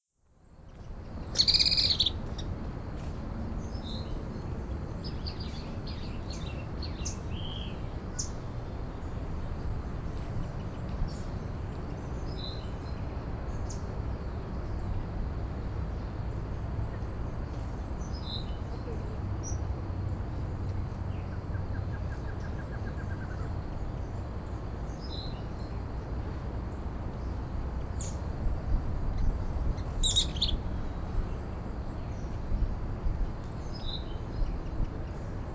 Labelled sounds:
Mouse-colored Tyrannulet (Phaeomyias murina)
- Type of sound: call
- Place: Cerro El Volador, Medellin, Antioquia, Colombia
- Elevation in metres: 1450
- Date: 2015-10-25 07:00
- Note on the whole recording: Two individual birds (possibly a pair) were gleaning insects from leaves while vocalizing. Not seen well. Drab brownish gray upperparts, two faint wingbars, unmarked light gray underparts. Thanks to Dan Lane for helping with the species ID